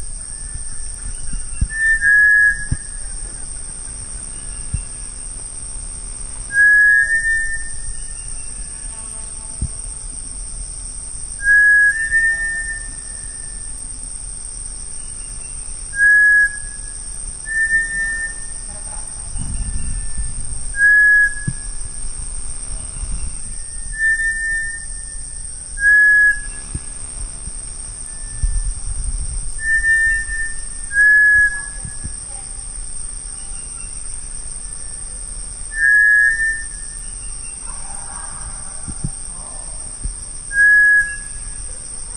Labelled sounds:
Cinereous Tinamou (Crypturellus cinereus)
- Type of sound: song